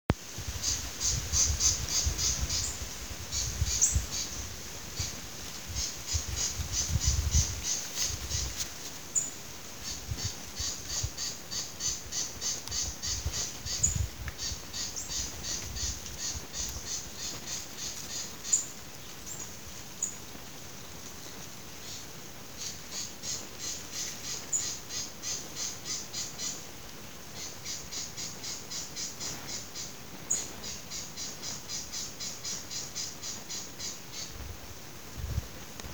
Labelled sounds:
White-eyed Vireo (Vireo griseus)
- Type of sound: call
- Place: Guanaja, Road to North-East Bight, Honduras
- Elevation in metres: 30
- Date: 2016-12-01 09:30